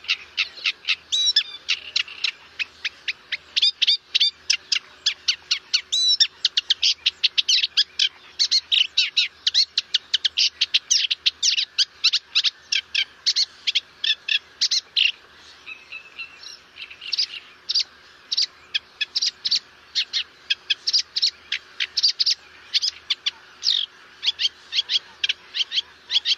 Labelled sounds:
African Reed Warbler (Acrocephalus baeticatus)
- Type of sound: song